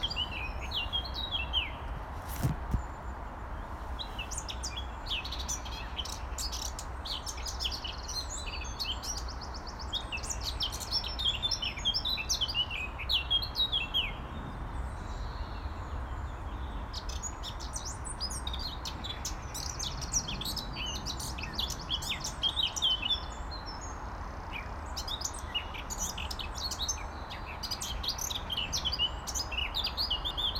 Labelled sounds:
Eurasian Blackcap (Sylvia atricapilla)
- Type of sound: song
- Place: Iver, Buckinghamshire, England, United Kingdom
- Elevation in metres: 30
- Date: 2019-05-07 08:30
- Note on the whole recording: This Blackcap sounded a bit Garden-like, I was not sure. As per every spring! Other XC users confirmed. Please use your imagination and treat the background noise as the sea, not the M25